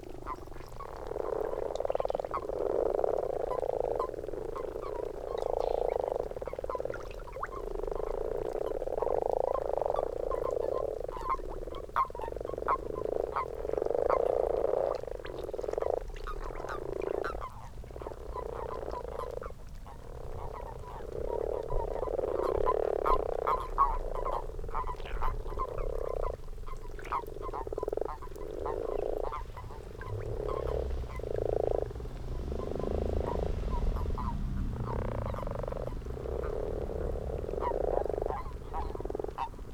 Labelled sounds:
Common Frog (Rana temporaria)
- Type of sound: advertisement call